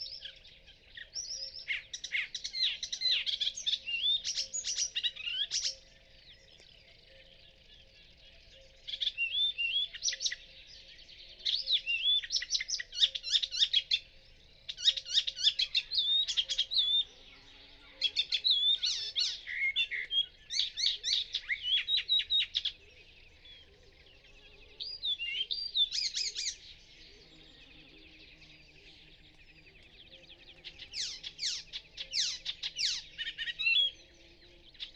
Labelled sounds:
Icterine Warbler (Hippolais icterina)
- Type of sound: song